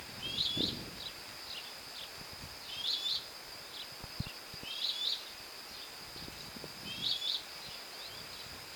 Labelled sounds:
Rock Sparrow (Petronia petronia)
- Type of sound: song
- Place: Albussac, Corrèze, Nouvelle-Aquitaine, France
- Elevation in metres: 420
- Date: 2020-06-10 11:21